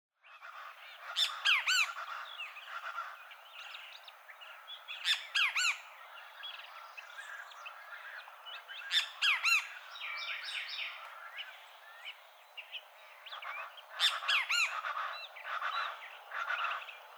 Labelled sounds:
Great Kiskadee (Pitangus sulphuratus)
- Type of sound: call
- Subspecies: texanus
- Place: Santa Ana National Wildlife Refuge, Texas, United States
- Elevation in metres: 30
- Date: 2012-04-12 07:29